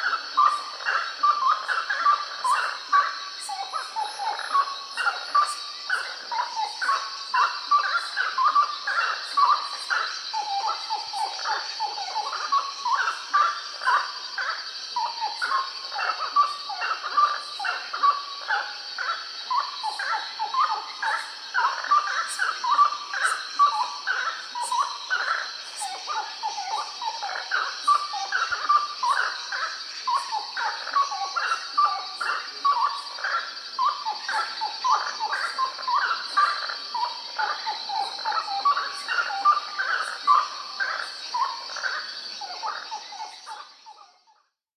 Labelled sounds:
Grey-cowled Wood Rail (Aramides cajaneus)
- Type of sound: song